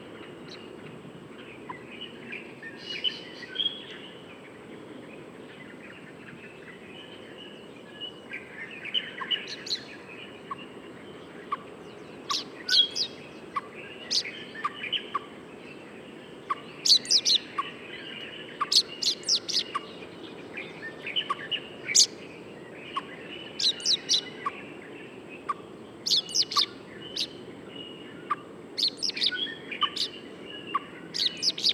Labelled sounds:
Taiwan Barbet (Psilopogon nuchalis)
- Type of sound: song